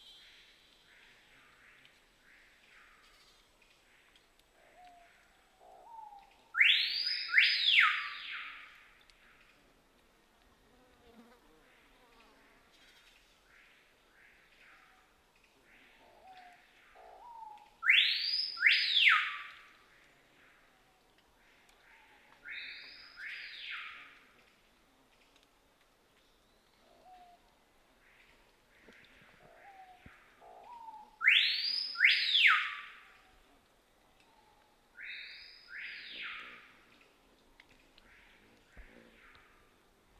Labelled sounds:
Screaming Piha (Lipaugus vociferans)